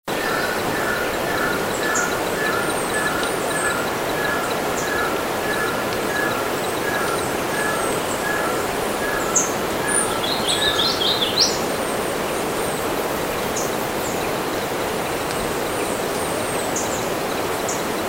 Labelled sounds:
Rufous-breasted Wood Quail (Odontophorus speciosus)
- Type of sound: song
- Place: Chingual River Basin, Southeast Nariño, Colombia
- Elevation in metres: 1600
- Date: 2011-05-16 06:32